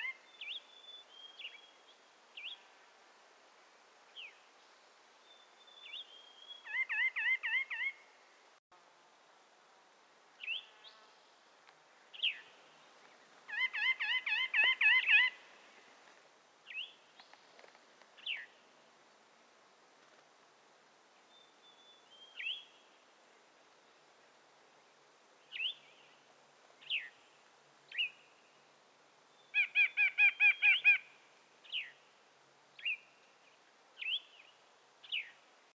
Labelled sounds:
White-breasted Nuthatch (Sitta carolinensis)